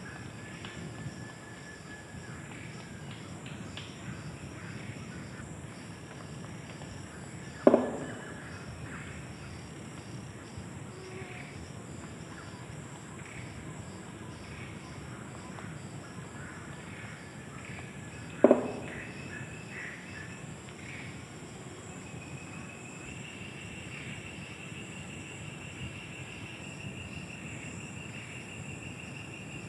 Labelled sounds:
Red-necked Woodpecker (Campephilus rubricollis)
- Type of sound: drumming